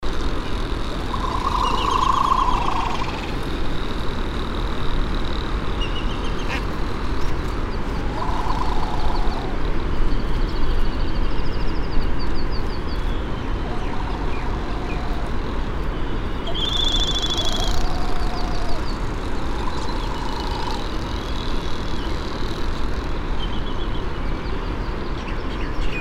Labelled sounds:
Great Frigatebird (Fregata minor)
- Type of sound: call, flight call
- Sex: female, male
- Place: Sand Island Midway Atoll, United States
- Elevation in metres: 10
- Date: 2012-03-16 15:14
- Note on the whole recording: Great frigatebird soundscape ... parabolic ... very windy ... some female whinneying